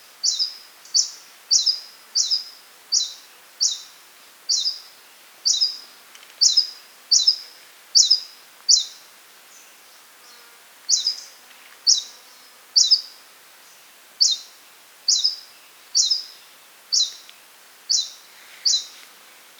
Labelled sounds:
Hume's Leaf Warbler (Phylloscopus humei)
- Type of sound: call